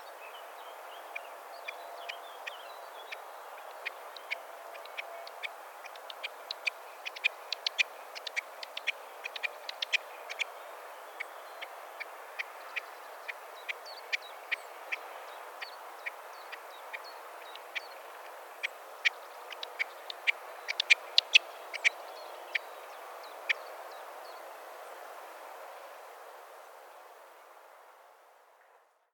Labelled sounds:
Rock Partridge (Alectoris graeca)
- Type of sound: song